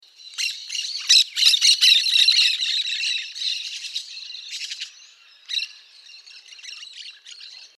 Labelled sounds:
Yellow-chevroned Parakeet (Brotogeris chiriri)
- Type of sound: call
- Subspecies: behni
- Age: adult
- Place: Reserva Paraba Frente Roja (Armonia), Departamento de Cochabamba, Bolivia
- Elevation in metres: 1500
- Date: 2021-11-21 05:41